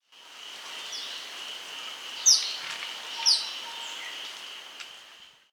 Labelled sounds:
Pale-bellied Hermit (Phaethornis anthophilus)
- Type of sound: flight call
- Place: Finca La Fortuna, Vereda Caribabare, Tame, Arauca, Colombia
- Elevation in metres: 295
- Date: 2015-03-31 08:35
- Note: ID accurancy: 100%. Habitat: Understory of mature forest. Distance to mic: 20 m. Tascam DR-100MKII, Sennheiser ME66. Reference: 150331_2249